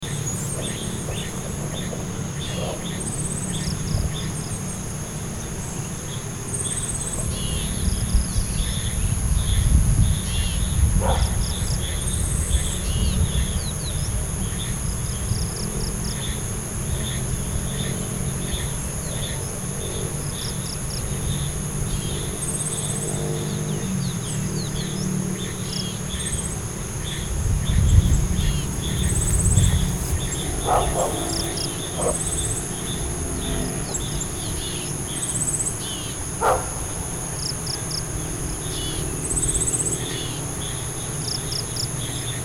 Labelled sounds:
Elegant Tit (Pardaliparus elegans)
- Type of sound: call
- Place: Westgrove Heights, Silang, Cavite Province, Luzon, Philippines
- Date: 2006-01-01
- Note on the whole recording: descending trill and chee calls